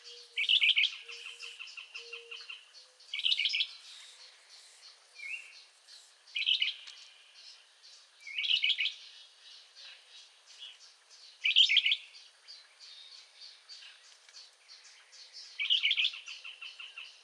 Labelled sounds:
Crissal Thrasher (Toxostoma crissale)
- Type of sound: call